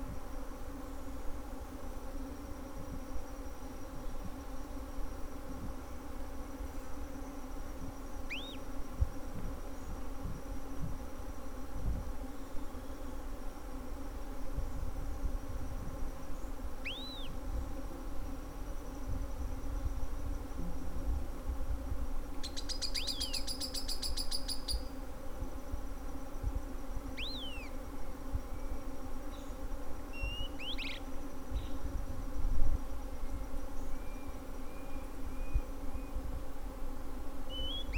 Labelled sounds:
Long-tailed Tyrant (Colonia colonus)
- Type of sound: song